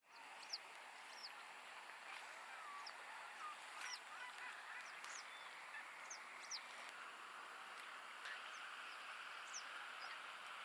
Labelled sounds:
Western Yellow Wagtail (Motacilla flava)
- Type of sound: flight call
- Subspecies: flava
- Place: Chablais de Cudrefin, Switzerland
- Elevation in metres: 420
- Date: 2014-09-06 19:15